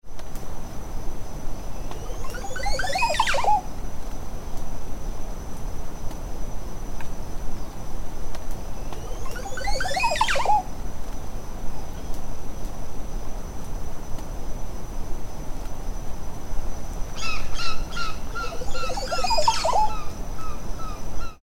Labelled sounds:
Montezuma Oropendola (Psarocolius montezuma)
- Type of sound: call
- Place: La Fortuna, San Carlos, Alajuela, Costa Rica
- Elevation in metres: 600
- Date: 2015-02-11 12:00